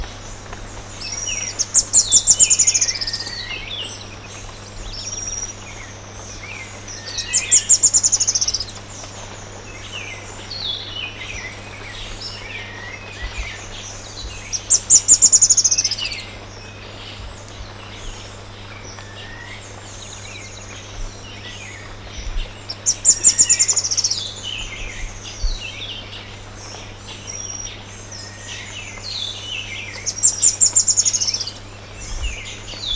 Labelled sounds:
Red-faced Spinetail (Cranioleuca erythrops)
- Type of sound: song
- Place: Bilsa Research Station, Ecuador
- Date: 2002-08-09 06:18
- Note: Certainty: 90%. Perch height 3 m. Distance to mike: 8 m. series of songs. Habitat: Evergreen foothill forest. Ref: EC05A369